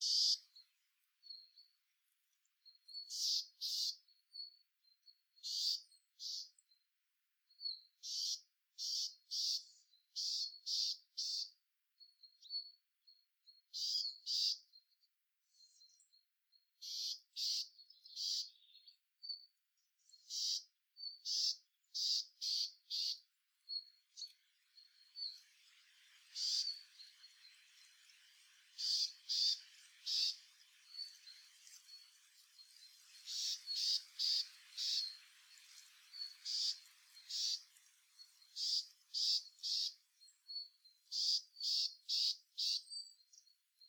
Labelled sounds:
Krüper's Nuthatch (Sitta krueperi)
- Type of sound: call
- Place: Atlas Köyü, Nilüfer, Bursa, Turkey
- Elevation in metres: 550
- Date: 2016-03-04 12:30
- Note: The nuthatch was in a group of Long-Tailed tits moving around in a pine forest